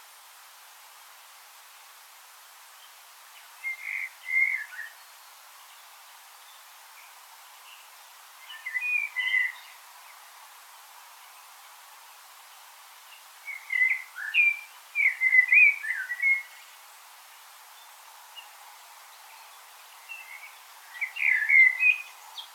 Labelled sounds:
Eurasian Blackcap (Sylvia atricapilla)
- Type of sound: song